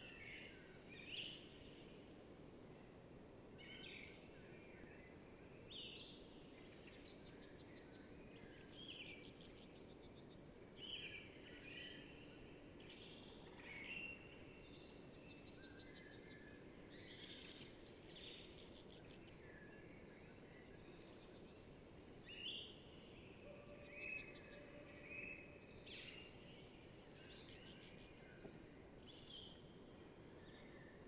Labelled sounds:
Yellowhammer (Emberiza citrinella)
- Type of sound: song